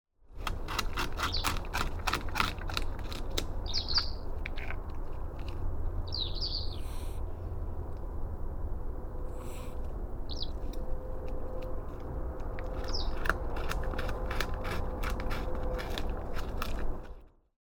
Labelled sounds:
Eurasian Skylark (Alauda arvensis)
- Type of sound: call, flight call, nocturnal flight call
- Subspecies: arvensis
- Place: Warszawa, Wisła przy ul. Odkryta, Poland
- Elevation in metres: 80
- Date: 2020-10-11 23:00
- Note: Beaver cutting the Willow tree in the background Natural noise of the city in the background